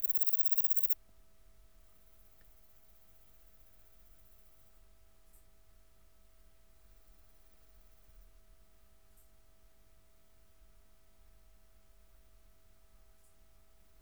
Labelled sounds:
Pyrenean Bush-cricket (Antaxius hispanicus)